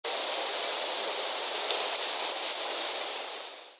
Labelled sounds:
Slate-throated Whitestart (Myioborus miniatus)
- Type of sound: song
- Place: Entrada al sendero PN Chirripo, Rivas, Pérez Zeledón., Costa Rica
- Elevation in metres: 1500
- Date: 2016-11-14 08:30
- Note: a short recording slate thorated redstar, bird within a mixed flock, constantly singing. Initially thought it was Tropical parula, thanks to John Van Dort for the correction